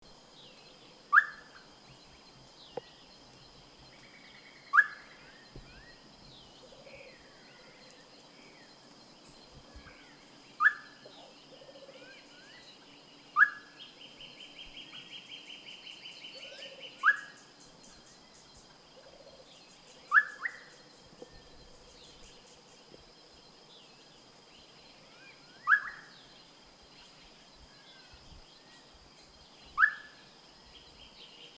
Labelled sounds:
Short-tailed Antthrush (Chamaeza campanisona)
- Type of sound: call
- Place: Monte Alegre, Telêmaco Borba, Paraná, Brazil
- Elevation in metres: 850
- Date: 2014-02-20 06:00
- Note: FCF0860 - Fonoteca Casa da Floresta